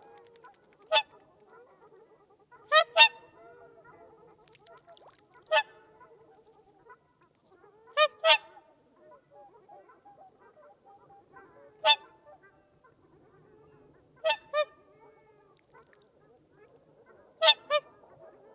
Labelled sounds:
Whooper Swan (Cygnus cygnus)